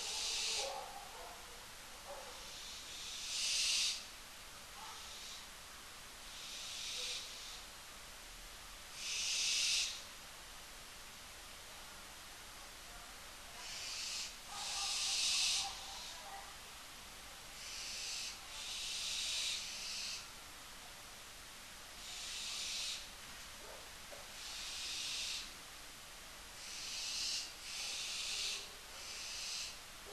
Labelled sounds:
Western Barn Owl (Tyto alba)
- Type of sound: begging call